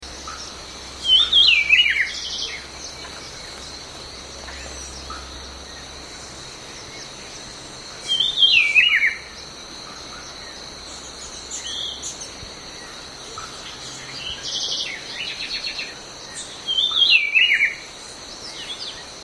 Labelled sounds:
Rufous-browed Peppershrike (Cyclarhis gujanensis)
- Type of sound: song
- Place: Asa Wright Nature Center, Trinidad & Tobago
- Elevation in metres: 500
- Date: 2008-07-26 6:35
- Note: Another song variation